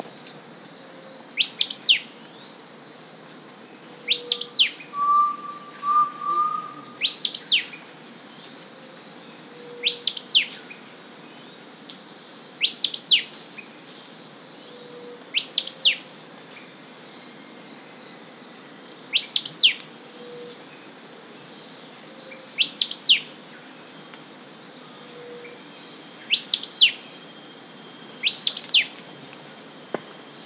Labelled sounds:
Dot-backed Antbird (Hylophylax punctulatus)
- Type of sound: call, song
- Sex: male
- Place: Area Protegida y Reserva Natural Aquicuana, Bolivia
- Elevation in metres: 140
- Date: 2021-08-30 10:19